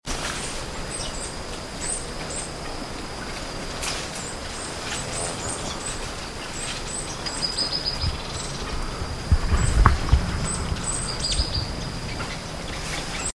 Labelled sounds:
Apo Sunbird (Aethopyga boltoni)
- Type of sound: call
- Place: Mount Kitanglad, Mindanao, Philippines
- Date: 2009-05-02 10:00
- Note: staccato trill